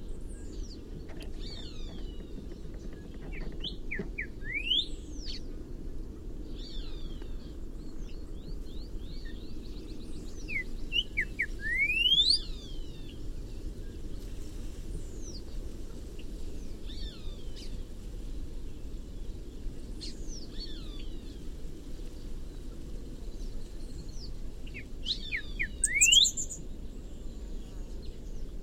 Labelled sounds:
Cinnamon-bellied Saltator (Saltator grandis)
- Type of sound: song